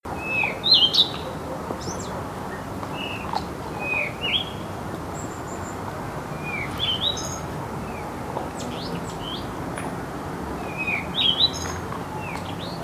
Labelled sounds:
Cape Robin-Chat (Cossypha caffra)
- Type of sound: song
- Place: Grahamstown, Western District, Eastern Cape, South Africa
- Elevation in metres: 600
- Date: 2015-06-30 18:00
- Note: Song given at dusk from dense bush in suburbia